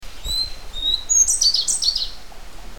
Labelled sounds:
Indian Blue Robin (Larvivora brunnea)
- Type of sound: song
- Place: Molem National Park, Goa, India
- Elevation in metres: 70
- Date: 2010-01-10 17:00